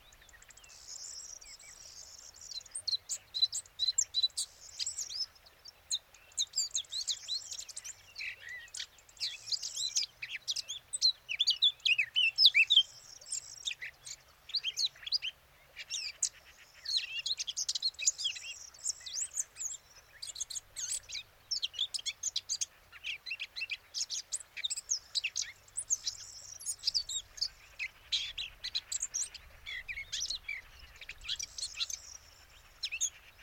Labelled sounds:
Eurasian Blackcap (Sylvia atricapilla)
- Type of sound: song